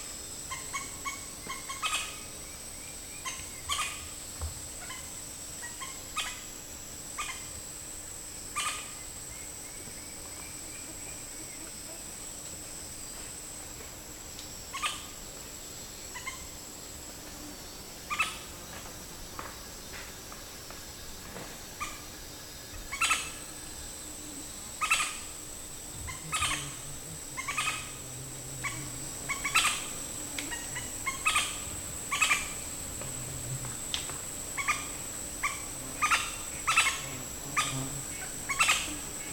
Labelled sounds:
Crimson-crested Woodpecker (Campephilus melanoleucos)